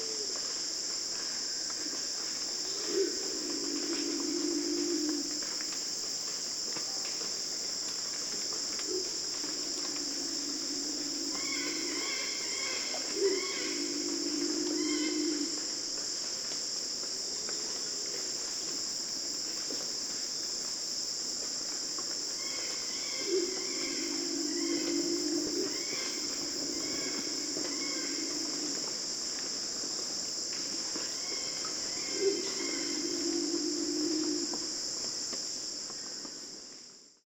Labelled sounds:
Cinnamon-bellied Imperial Pigeon (Ducula basilica)
- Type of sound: song